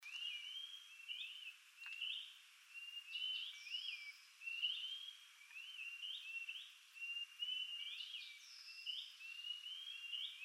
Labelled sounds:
Greater Pewee (Contopus pertinax)
- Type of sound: dawn song
- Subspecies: pertinax
- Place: Mesa El Campanero, Yécora, Sonora, Mexico
- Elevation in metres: 2100
- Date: 2018-07-28 05:08